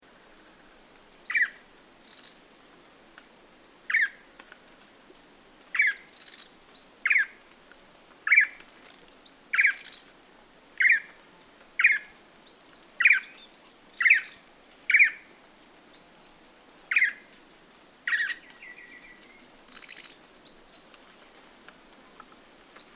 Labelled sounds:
Long-billed Wren (Cantorchilus longirostris)
- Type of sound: call
- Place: Maranguape, Ceará, Brazil
- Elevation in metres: 150
- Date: 2016-06-03 09:30
- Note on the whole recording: Glaucidium brasilianum (playback)